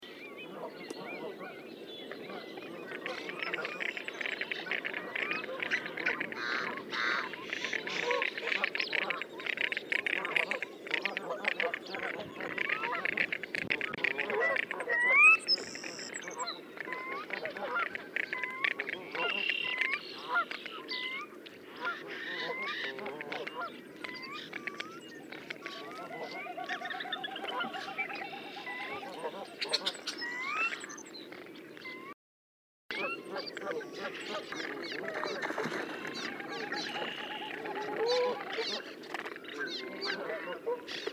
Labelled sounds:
Cinnamon Teal (Spatula cyanoptera)
- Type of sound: call
- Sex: male
- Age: adult
- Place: Harriet Rd, Plumas County, California, United States
- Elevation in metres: 1500
- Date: 2016-05-14 08:00
- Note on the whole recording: narration included. 3 males Cinnamon Teal interacting aggressively making various rattles and churrs